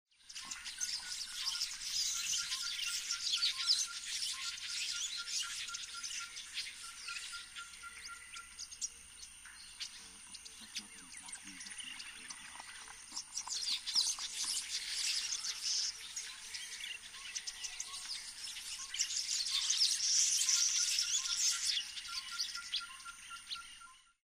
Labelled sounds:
Maxwell's Black Weaver (Ploceus albinucha)
- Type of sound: song
- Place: Atewa Range, Sagyimase, Ghana
- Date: 2022-03-11 08:30